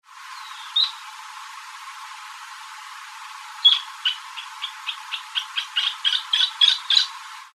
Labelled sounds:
Austral Pygmy Owl (Glaucidium nana)
- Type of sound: call, song
- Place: Curacaví, Melipilla, Región Metropolitana, Chile
- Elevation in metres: 400
- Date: 2021-01-17 10:00
- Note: canto territorial